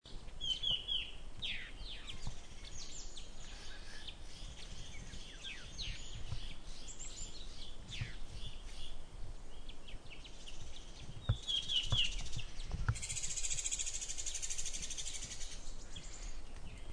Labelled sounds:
Grey-headed Parrotbill (Psittiparus gularis)
- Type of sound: call, song
- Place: Doi Lang, Fang District, Chiang Mai, Thailand
- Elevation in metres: 1600
- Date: 2018-11-02 08:30